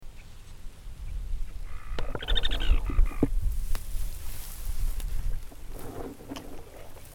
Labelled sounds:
Dot-winged Crake (Laterallus spiloptera)
- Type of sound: call
- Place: Rio Luján (Reserva Otamendi), Campana, Prov. Buenos Aires, Argentina
- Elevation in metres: 18
- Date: 2010-10-10 13:31
- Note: After playback. The Black Rail L. jamaicensis subspecies tuerosi, salinasi & the nominal too have a growl call (See: XC54566, XC16582, XC1145 and others)